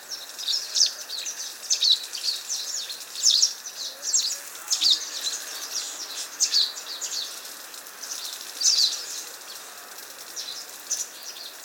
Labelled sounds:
White Wagtail (Motacilla alba)